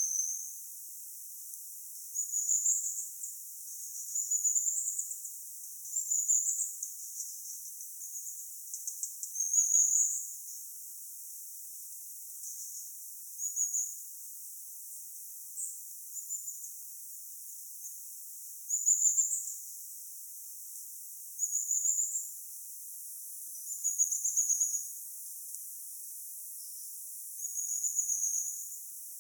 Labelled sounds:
Common Sunbird-Asity (Neodrepanis coruscans)
- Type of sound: call
- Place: Moramanga, Toamasina, Madagascar
- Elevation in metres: 1000
- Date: 2015-11-12 11:30